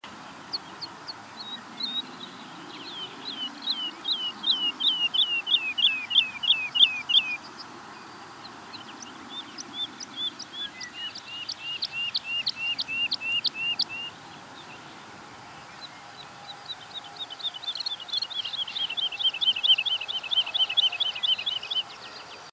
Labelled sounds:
Woodlark (Lullula arborea)
- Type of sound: song
- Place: Brandenburg, Döberitzer Heide, E, Germany
- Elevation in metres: 40
- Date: 2019-05-23 10:06